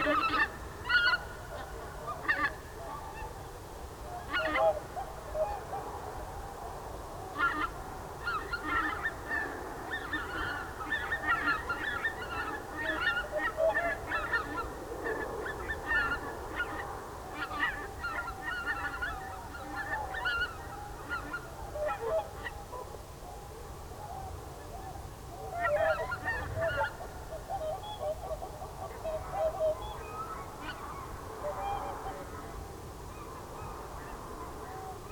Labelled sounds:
Greater White-fronted Goose (Anser albifrons)
- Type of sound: nocturnal flight call